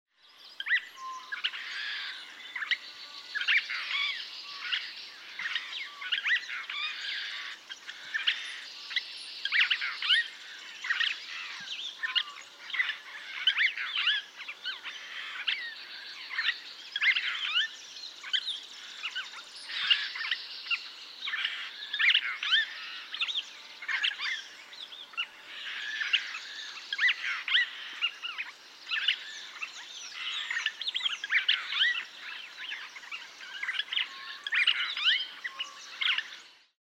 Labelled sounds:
Slender-billed Starling (Onychognathus tenuirostris)
- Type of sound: call
- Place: Harenna Forest, Ethiopia
- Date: 2015-12-12 10:00